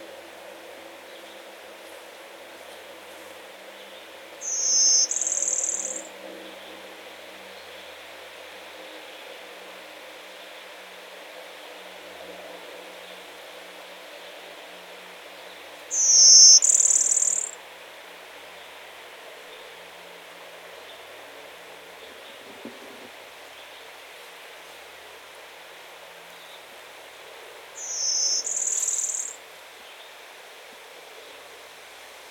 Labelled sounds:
Blue-winged Warbler (Vermivora cyanoptera)
- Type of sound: song